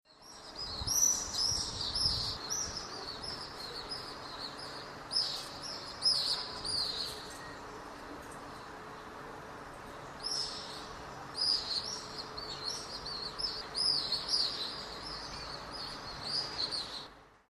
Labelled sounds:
Common Swift (Apus apus)
- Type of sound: flight call
- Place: São Vicente, Braga, Portugal
- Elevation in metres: 190
- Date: 2020-05-25 20:17